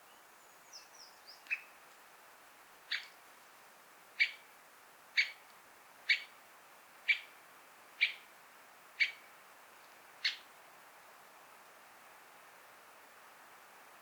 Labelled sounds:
Eurasian Three-toed Woodpecker (Picoides tridactylus)
- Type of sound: call
- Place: Bellefontaine, Jura, Bourgogne-Franche-Comté, France
- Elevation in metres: 1300
- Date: 2021-04-19 06:30